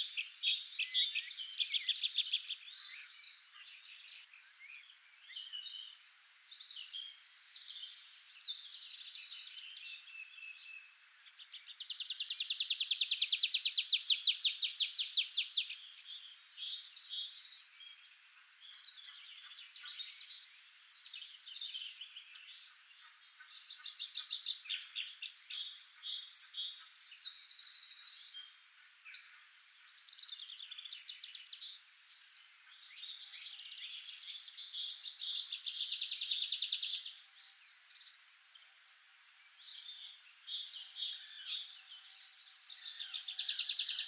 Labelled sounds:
Tree Pipit (Anthus trivialis)
- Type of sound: song